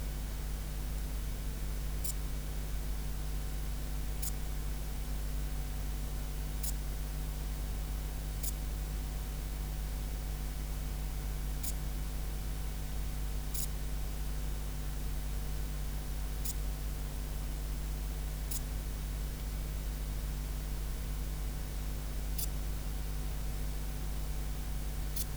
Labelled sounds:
Maquis Bush-cricket (Rhacocleis silvestrii)
- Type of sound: calling song